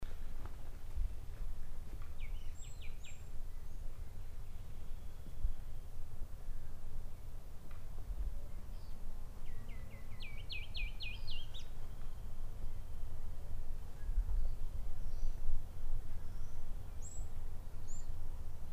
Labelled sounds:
White-winged Becard (Pachyramphus polychopterus)
- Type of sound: song
- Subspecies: tristis
- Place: San Isidro (Predio Corponor), vereda El Tabiro, San Cayetano, Norte de Santander, Colombia
- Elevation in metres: 380
- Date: 2009-12-16 07:30